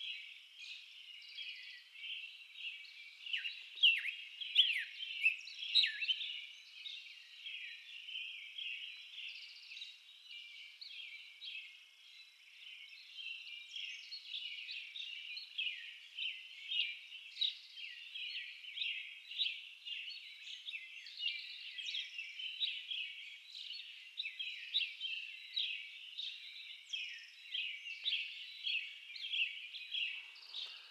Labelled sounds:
Hepatic Tanager (Piranga hepatica)
- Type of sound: song